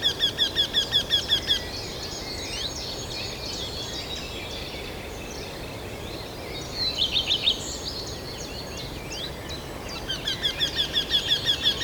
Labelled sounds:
Eurasian Wryneck (Jynx torquilla)
- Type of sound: song